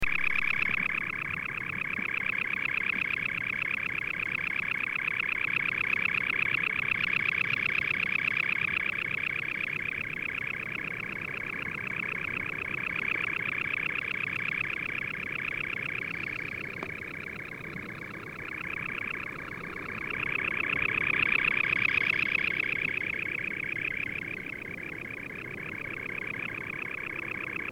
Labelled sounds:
Semipalmated Sandpiper (Calidris pusilla)
- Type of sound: song
- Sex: male
- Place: Safety Sound, Nome Census Area, Alaska, United States
- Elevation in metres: 0
- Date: 2018-06-02 07:00